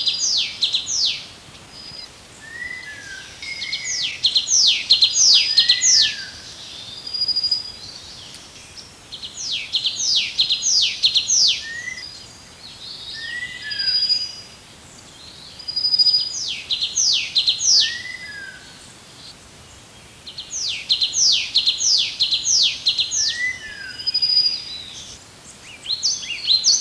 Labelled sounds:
Yellow Tit (Machlolophus holsti)
- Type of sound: song